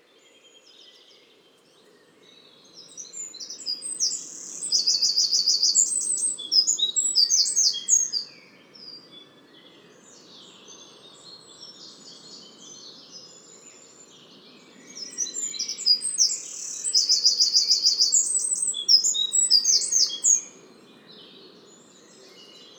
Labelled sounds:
Eurasian Wren (Troglodytes troglodytes)
- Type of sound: song